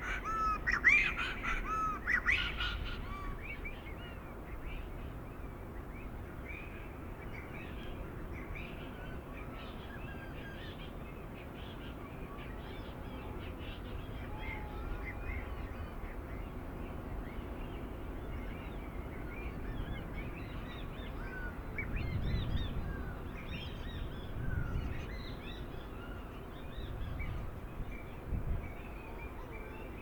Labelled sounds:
Boyd's Shearwater (Puffinus boydi)